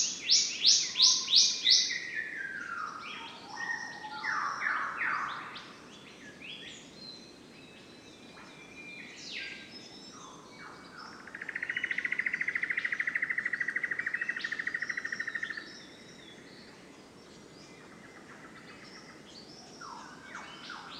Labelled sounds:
Rufous Scrubbird (Atrichornis rufescens)